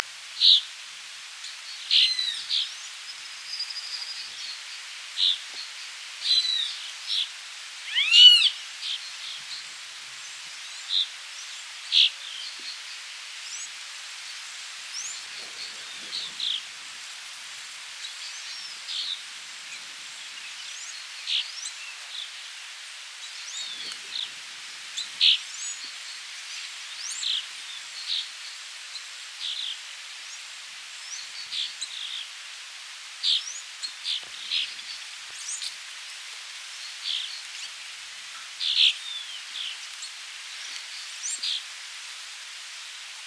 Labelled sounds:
Brown-chested Martin (Progne tapera)
- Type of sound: flight call
- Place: Kourou, Guatemala, French Guiana
- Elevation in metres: 10
- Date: 2018-11-20 12:00